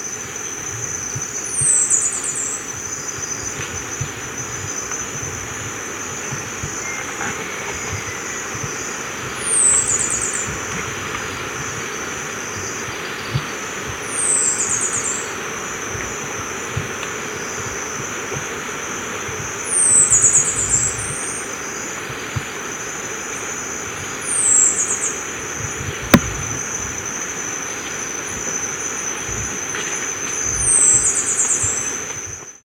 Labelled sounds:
Orange-billed Sparrow (Arremon aurantiirostris)
- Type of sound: song